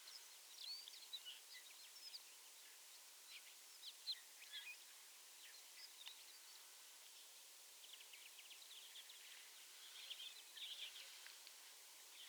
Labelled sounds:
Horned Lark (Eremophila alpestris)